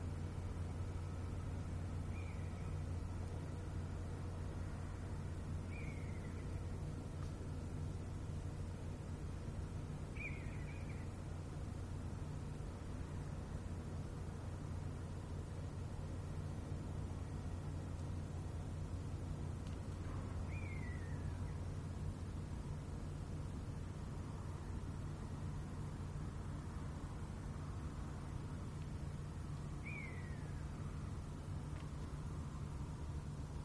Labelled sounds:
Common Buzzard (Buteo buteo)
- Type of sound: call
- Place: Region Hannover (near Uetze), Niedersachsen, Germany
- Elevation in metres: 50
- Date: 2021-08-25 06:15
- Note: Tascam DR-05X –DayMiG recording - not modified. Habitat: Edge of a forest with fields